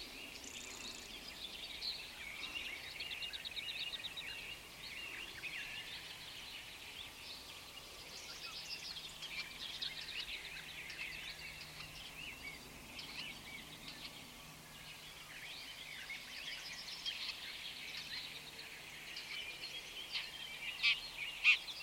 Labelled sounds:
Red-backed Shrike (Lanius collurio)